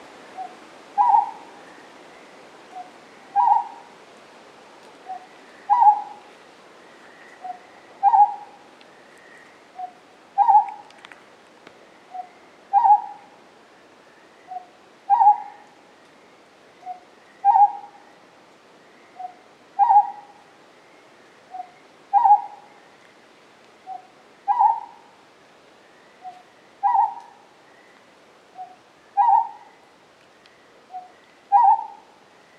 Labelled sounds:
Ryukyu Scops Owl (Otus elegans)
- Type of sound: song
- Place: Shizen Kansatsu No Mori, Amami, Kagoshima, Japan
- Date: 2018-05-16 20:18
- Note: Same individual as the other recording by me from same location, few minutes apart